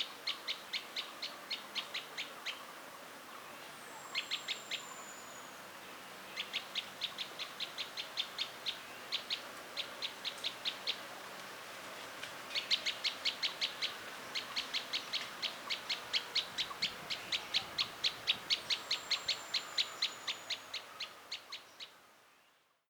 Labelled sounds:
Common Tailorbird (Orthotomus sutorius)